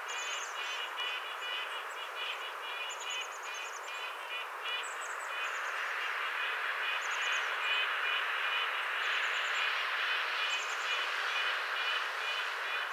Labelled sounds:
Red-breasted Nuthatch (Sitta canadensis)
- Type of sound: song